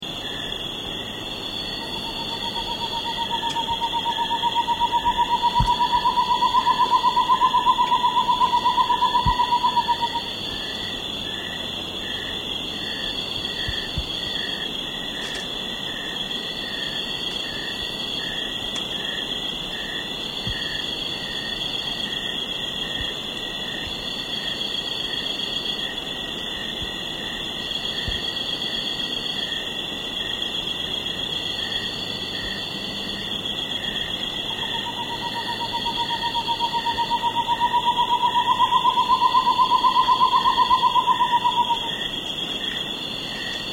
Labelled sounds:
Rufescent Screech Owl (Megascops ingens)
- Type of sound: song, long songs
- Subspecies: ingens
- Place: La Yunga; on road Vallegrande - Masicurí, Santa Cruz, Bolivia
- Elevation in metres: 1450
- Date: 1996-05-27 20:30